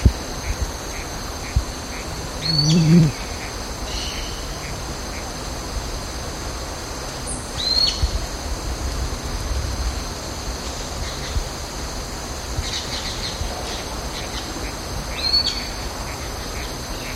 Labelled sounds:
White-lored Tyrannulet (Ornithion inerme)
- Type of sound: song